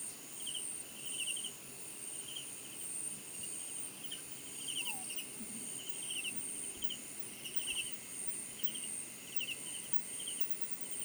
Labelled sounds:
Collared Scops Owl (Otus lettia)
- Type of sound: song